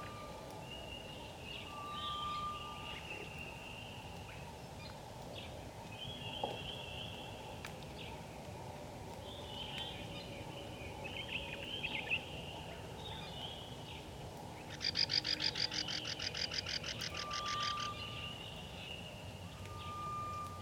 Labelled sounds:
Grey-headed Bushshrike (Malaconotus blanchoti)
- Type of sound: call